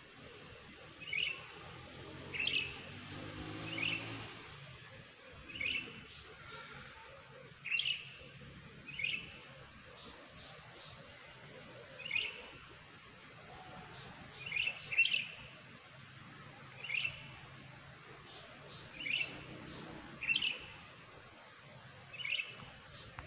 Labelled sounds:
Sombre Greenbul (Andropadus importunus)
- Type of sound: song